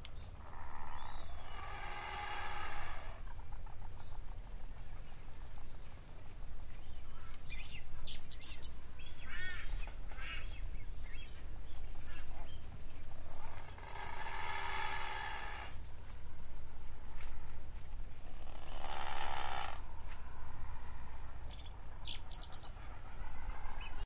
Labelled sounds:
Grey Warbler-Finch (Certhidea fusca)
- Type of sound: song